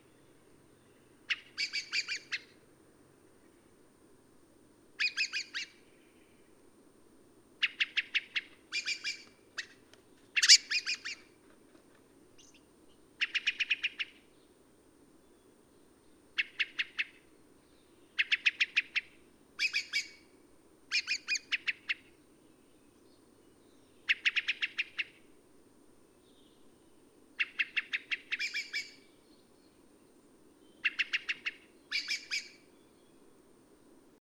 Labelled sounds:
Red-throated Thrush (Turdus ruficollis)
- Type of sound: call